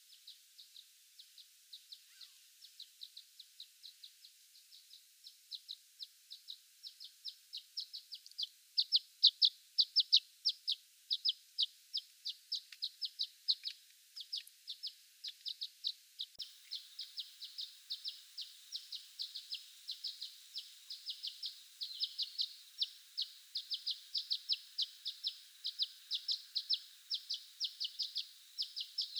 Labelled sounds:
Violet-green Swallow (Tachycineta thalassina)
- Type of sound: flight dawn song